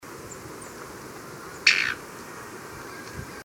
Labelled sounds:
Rufous-crowned Tody-Flycatcher (Poecilotriccus ruficeps)
- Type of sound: call
- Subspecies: ruficeps
- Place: Azuay: Arenales, right bank of Río Paute, Ecuador
- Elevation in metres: 2300
- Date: 1993-02-13 07:41